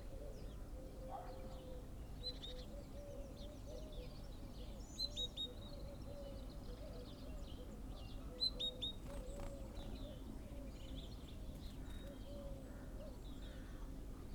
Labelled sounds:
Great Tit (Parus major)
- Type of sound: call